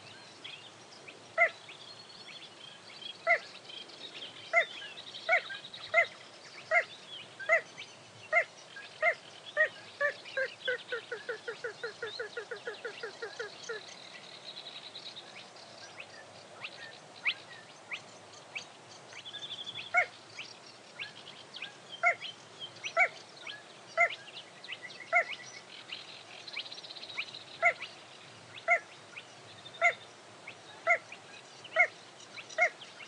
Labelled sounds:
Little Crake (Zapornia parva)
- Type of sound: song